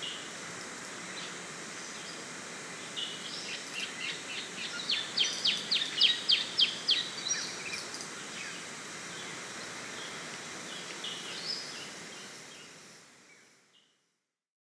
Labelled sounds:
Brown-backed Honeyeater (Ramsayornis modestus)
- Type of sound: song